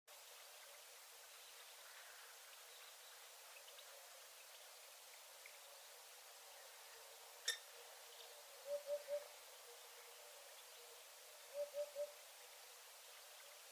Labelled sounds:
Common Kestrel (Falco tinnunculus)
- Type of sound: call, flight call
- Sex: female, male
- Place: la lantejuela, sevilla, andalucía, Spain
- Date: 2016-04-07